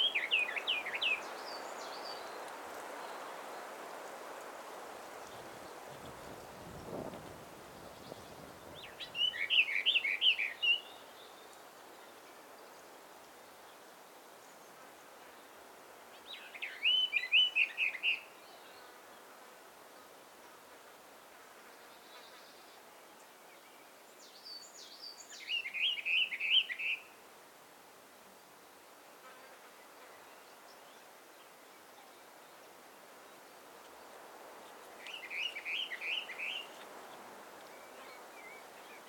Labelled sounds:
Western Orphean Warbler (Curruca hortensis)
- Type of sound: song